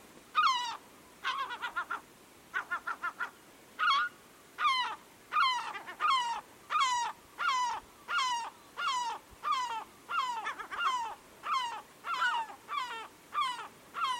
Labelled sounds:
European Herring Gull (Larus argentatus)
- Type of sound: call
- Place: Paldiski linn, Harju maakond, Estonia
- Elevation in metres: 10
- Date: 2016-06-13 03:00